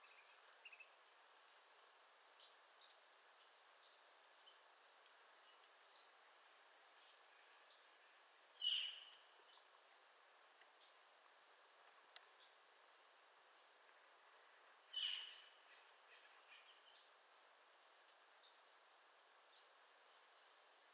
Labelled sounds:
Eared Quetzal (Euptilotis neoxenus)